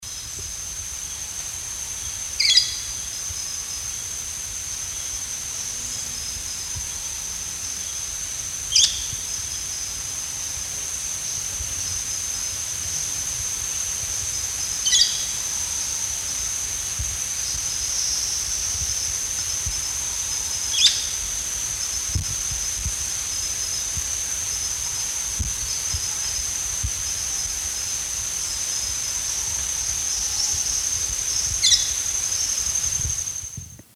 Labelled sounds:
Rose-faced Parrot (Pyrilia pulchra)
- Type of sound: song
- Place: Pichincha: Río Pitsara and ridge 1 km NE Hda Francisco Rodríguez (=Asociación Calvas), Ecuador
- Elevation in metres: 750
- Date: 1994-11-20 8:11